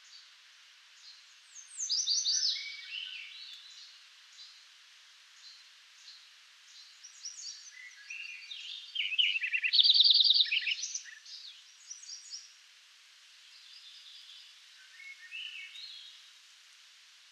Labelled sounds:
Lincoln's Sparrow (Melospiza lincolnii)
- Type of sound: song